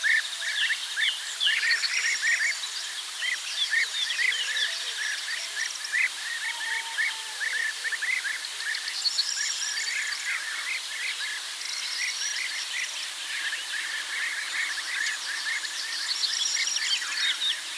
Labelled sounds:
European Bee-eater (Merops apiaster)
- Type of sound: flight call